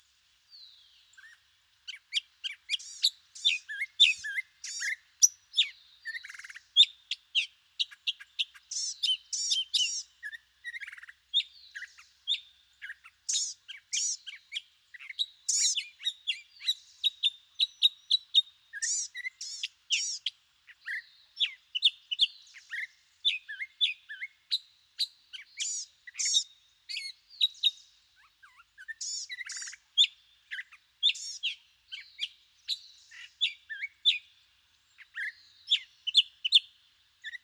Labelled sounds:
Ocellated Thrasher (Toxostoma ocellatum)
- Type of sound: imitation, song, mimicry/imitation
- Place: San Pablo Etla, Oaxaca, Mexico
- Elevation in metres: 1700
- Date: 2021-05-21 08:00